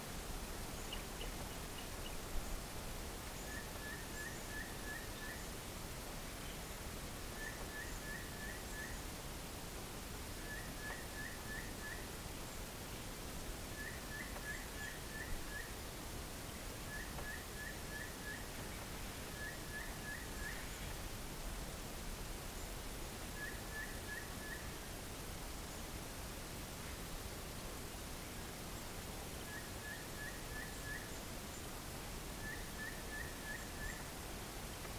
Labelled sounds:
Cape Batis (Batis capensis)
- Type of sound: call
- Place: Camdeboo Local Municipality (near Graaff-Reinet), Western District, Eastern Cape, South Africa
- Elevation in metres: 950
- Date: 2020-08-15 09:00